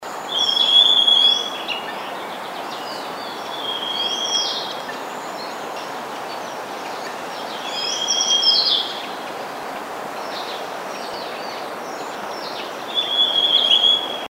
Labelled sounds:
Rufous Sibia (Heterophasia capistrata)
- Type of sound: song
- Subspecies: bayleyi
- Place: Wangdue Valley, Bhutan
- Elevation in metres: 1800
- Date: 2012-11-08 10:00
- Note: A large group moving through roadside forest and understory with some Yuhinas